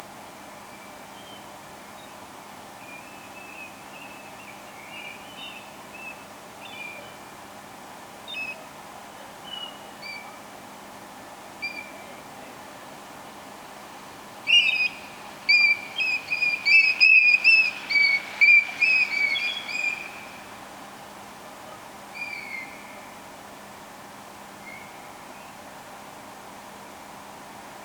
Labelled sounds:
European Golden Plover (Pluvialis apricaria)
- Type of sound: nocturnal flight call
- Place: Skanörs södra stadspark, Vellinge Municipality, Skåne län, Sweden
- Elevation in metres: 0
- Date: 2021-05-02 00:36